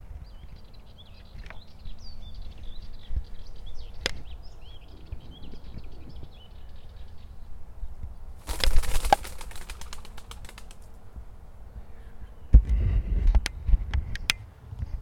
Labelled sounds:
Sardinian Warbler (Curruca melanocephala)
- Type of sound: song
- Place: Tarragonès (near Cambrils), Tarragona, Catalunya, Spain
- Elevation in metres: 30
- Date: 2020-05-18 09:00